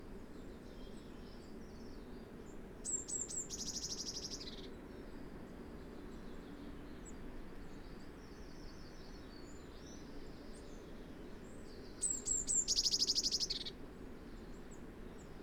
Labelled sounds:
Eurasian Blue Tit (Cyanistes caeruleus)
- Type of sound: call
- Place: Dervaig, Argyll and Bute, Scotland, United Kingdom
- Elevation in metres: 10
- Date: 2015-04-15 07:16